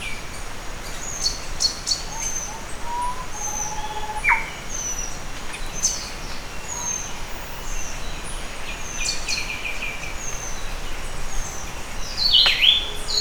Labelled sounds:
Rufous-and-white Wren (Thryophilus rufalbus)
- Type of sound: song
- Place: El Valle de Antón, Coclé Province, Panama
- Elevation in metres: 600
- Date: 2018-09-03 08:50